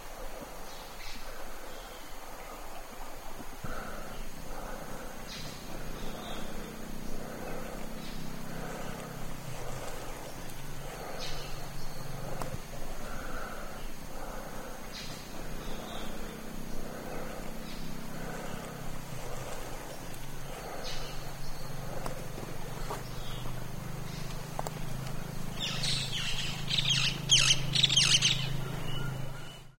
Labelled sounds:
Boat-billed Flycatcher (Megarynchus pitangua)
- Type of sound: call